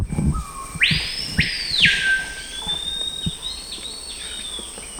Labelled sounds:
Screaming Piha (Lipaugus vociferans)
- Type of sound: song
- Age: adult
- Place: San Lorenzo, Loreto, Peru
- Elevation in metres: 160
- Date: 2022-11-06 07:00